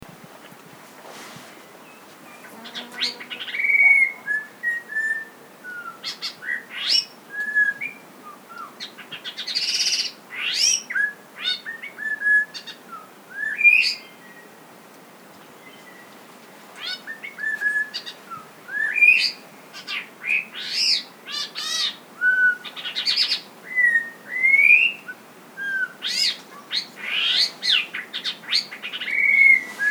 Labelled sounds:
Greater Ground Robin (Amalocichla sclateriana)
- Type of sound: song
- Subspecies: occidentalis
- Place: Papua Barat, nr top of Baliem Valley, Lake Habbema trek, Indonesia
- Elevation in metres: 3300
- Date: 2013-07-22 14:57
- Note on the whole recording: Almost certainly the same bird as XC167032